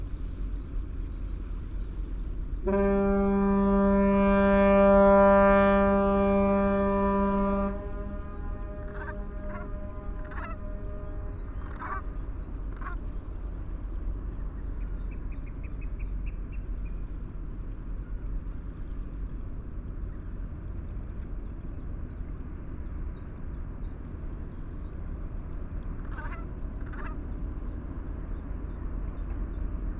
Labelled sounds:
Brant Goose (Branta bernicla)
- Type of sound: call
- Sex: male
- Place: Fareham District (near Warsash), Hampshire, England, United Kingdom
- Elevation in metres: 0
- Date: 2014-04-01 07:51
- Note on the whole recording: Brant goose soundscape ... with ship's foghorn ... high pass filter ... parabolic ... love the decay of the sound